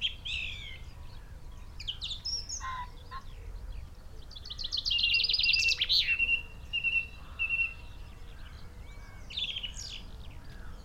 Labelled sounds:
Common Chaffinch (Fringilla coelebs)